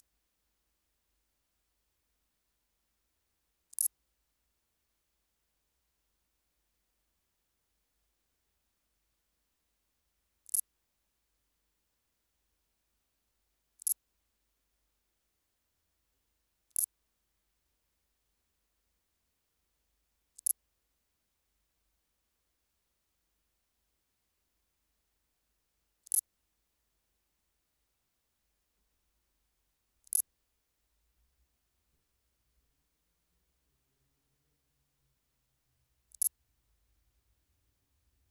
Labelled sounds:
Corsican Saddle Bush-cricket (Corsteropleurus chopardi)
- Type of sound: calling song